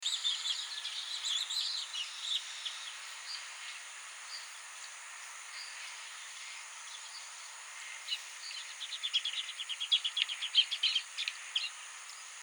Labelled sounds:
Baya Weaver (Ploceus philippinus)
- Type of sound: call
- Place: Agshi Mudflats, North Goa, Goa, India
- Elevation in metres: 0
- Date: 2020-10-04 09:00